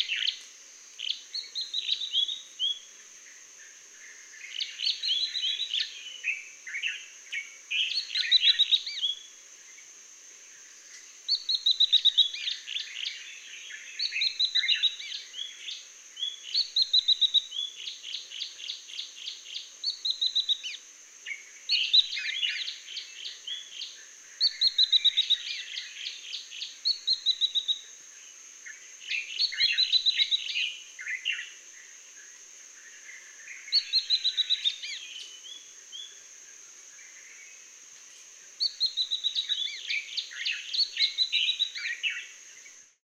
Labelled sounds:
Buff-throated Apalis (Apalis rufogularis)
- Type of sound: song